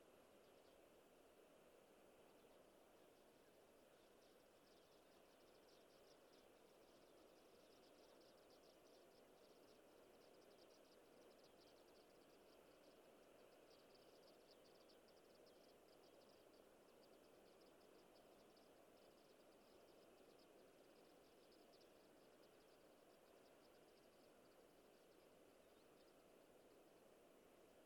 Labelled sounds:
Bearded Reedling (Panurus biarmicus)
- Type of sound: flight call
- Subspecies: biarmicus
- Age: adult
- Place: Besh Barmag, Azerbaijan
- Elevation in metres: -10
- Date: 2019-10-20 17:00
- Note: A flock of 30 birds flying south, all flying alongside each other in a row